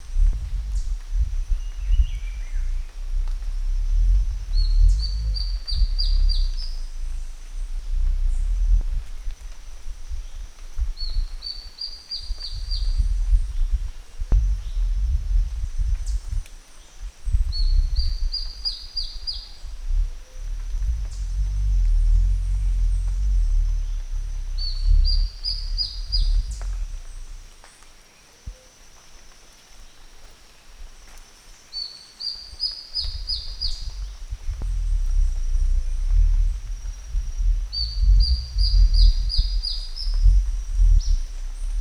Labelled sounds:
Magdalena Antbird (Sipia palliata)
- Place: La Piñuela, Cocorná, Antioquia, Colombia
- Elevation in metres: 1100
- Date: 2023-01-11 10:00